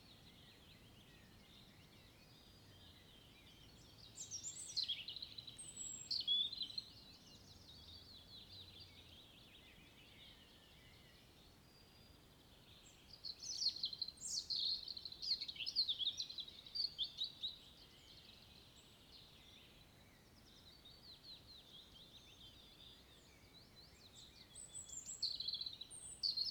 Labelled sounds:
European Robin (Erithacus rubecula)
- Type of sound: song